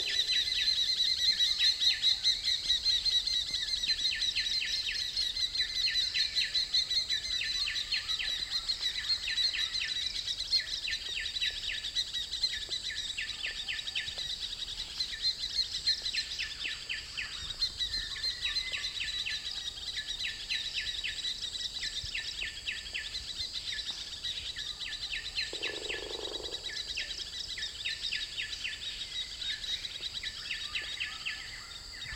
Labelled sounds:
Heart-spotted Woodpecker (Hemicircus canente)
- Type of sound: call
- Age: adult
- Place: Kaeng Krachan National Park, Phetchaburi, Thailand
- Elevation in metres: 440
- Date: 2023-07-03 07:13